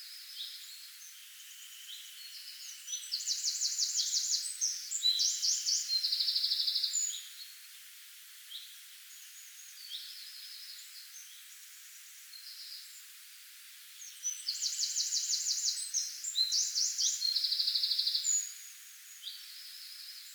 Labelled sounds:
Eurasian Wren (Troglodytes troglodytes)
- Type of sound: song